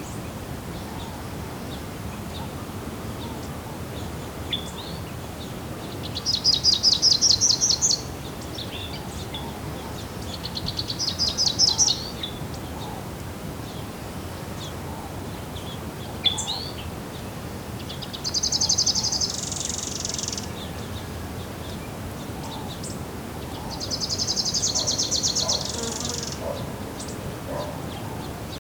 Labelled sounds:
Rufous-capped Warbler (Basileuterus rufifrons)
- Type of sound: song